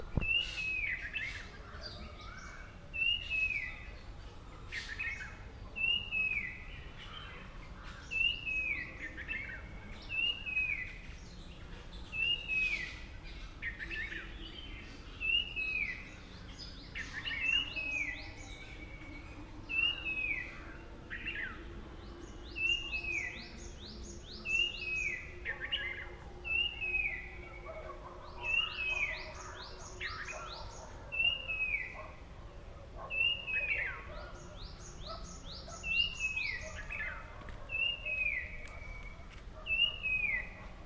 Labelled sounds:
Puff-throated Babbler (Pellorneum ruficeps)
- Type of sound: call
- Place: Dehradun, Dehradun, Uttarakhand, India
- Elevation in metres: 600
- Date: 2014-04-14 06:00